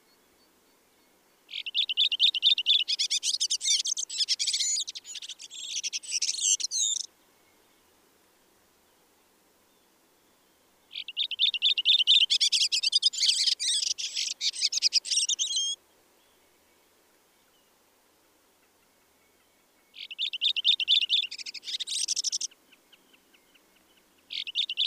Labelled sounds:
Redwing (Turdus iliacus)
- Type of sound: song